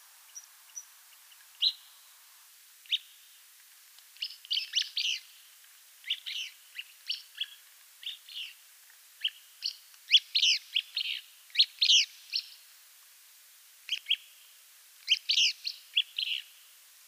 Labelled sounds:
Willow Flycatcher (Empidonax traillii)